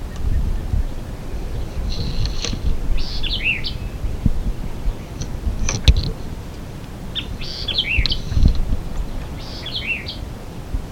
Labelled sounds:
White-eyed Vireo (Vireo griseus)
- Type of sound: song